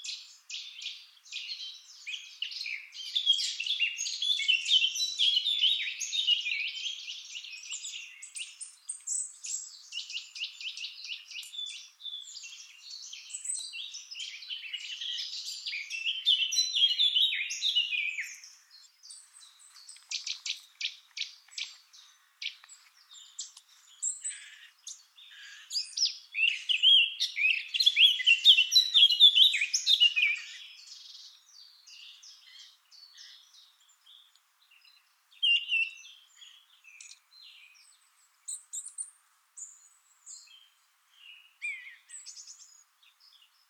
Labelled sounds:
Eurasian Blackcap (Sylvia atricapilla)
- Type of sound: song